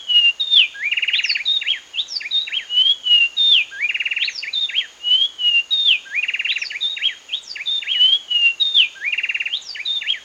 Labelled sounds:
Rufous-breasted Wren (Pheugopedius rutilus)
- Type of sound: song